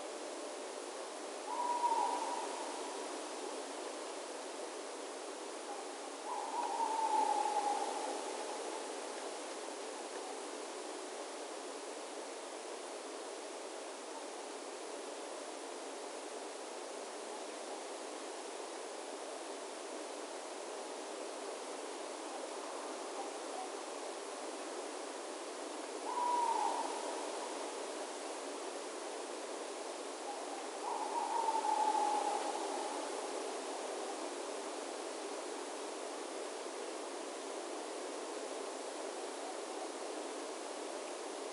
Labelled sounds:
Tawny Owl (Strix aluco)
- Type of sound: call